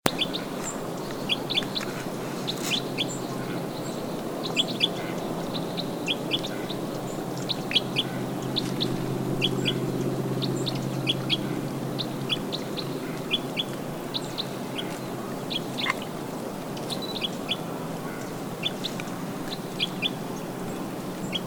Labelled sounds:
Red Crossbill (Loxia curvirostra)
- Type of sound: call
- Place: Rocky Point Bird Observatory, Metchosin, Vancouver Island, BC, Canada
- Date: 2012-09-08 10:07